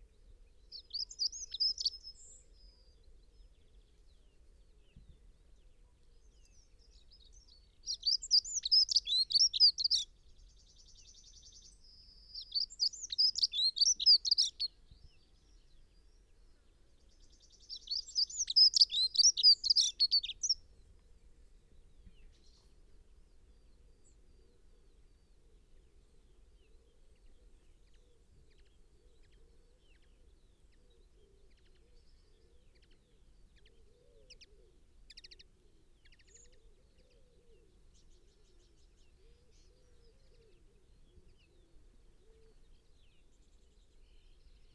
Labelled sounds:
Dunnock (Prunella modularis)
- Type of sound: song